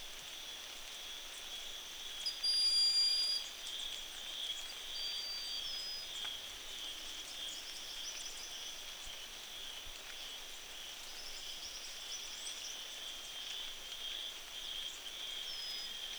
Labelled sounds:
Broad-winged Hawk (Buteo platypterus)
- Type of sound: call